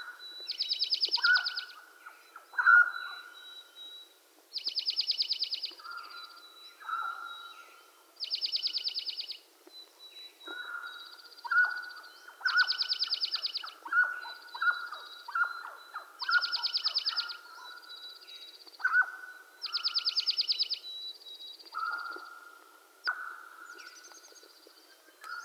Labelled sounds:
Dark-eyed Junco (Junco hyemalis)
- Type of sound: song